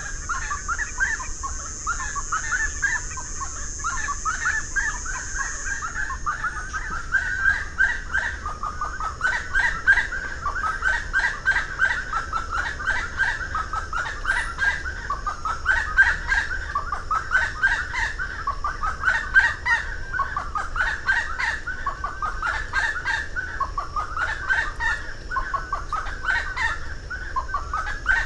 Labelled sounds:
Russet-naped Wood Rail (Aramides albiventris)
- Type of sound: song